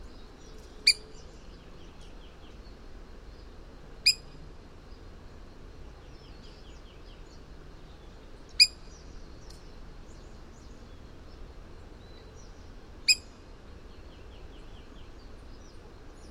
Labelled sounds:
Yellow Grosbeak (Pheucticus chrysopeplus)
- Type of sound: call
- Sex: female
- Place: CAmino a los limones Tlayecac Morelos, Mexico
- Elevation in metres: 1400
- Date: 2016-07-13 08:30